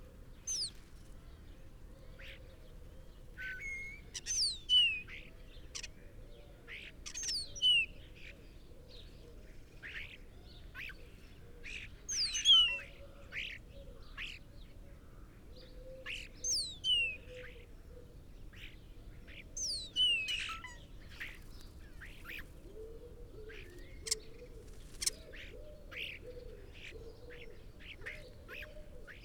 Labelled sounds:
Common Starling (Sturnus vulgaris)